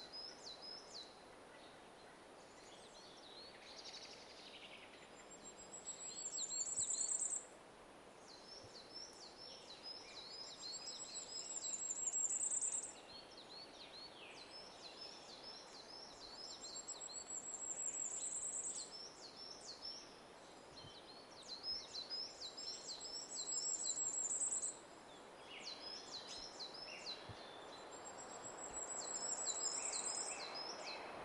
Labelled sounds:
Common Firecrest (Regulus ignicapilla)
- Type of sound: song